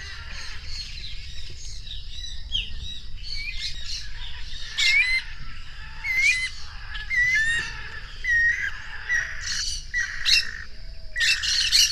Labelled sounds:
Guira Cuckoo (Guira guira)